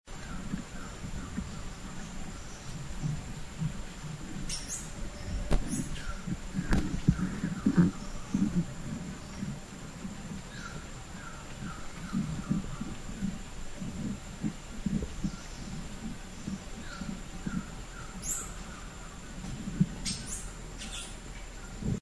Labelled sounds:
Black-throated Hermit (Phaethornis atrimentalis)
- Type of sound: song
- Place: Puerto Lopez, Meta, Colombia
- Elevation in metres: 170
- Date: 2013-03-05 03:00